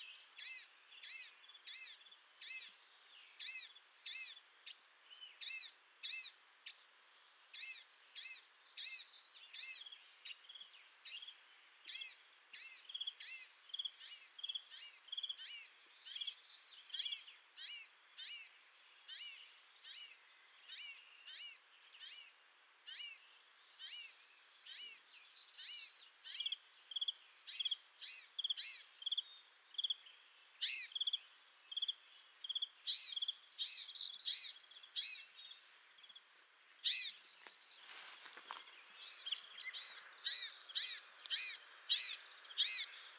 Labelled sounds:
Blue-grey Gnatcatcher (Polioptila caerulea)